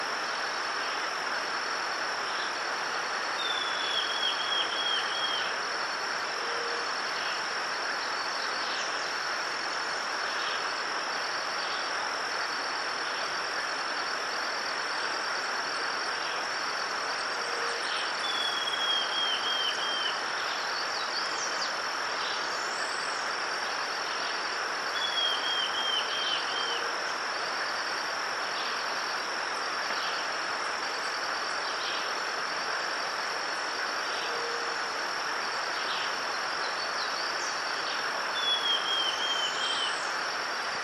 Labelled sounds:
Chestnut-crowned Becard (Pachyramphus castaneus)
- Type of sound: song
- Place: Fagundes Varela, Rio Grande do Sul, Brazil
- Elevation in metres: 600
- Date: 2013-02-20 08:30